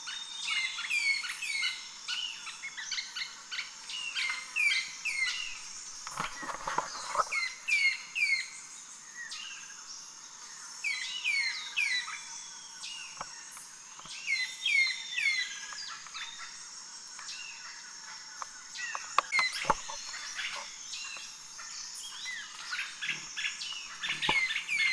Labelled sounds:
Eastern Woodhaunter (Automolus subulatus)
- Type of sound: song